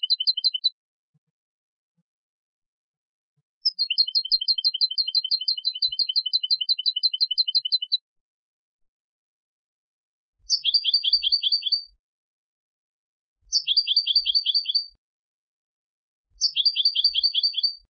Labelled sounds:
European Goldfinch (Carduelis carduelis)
- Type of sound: song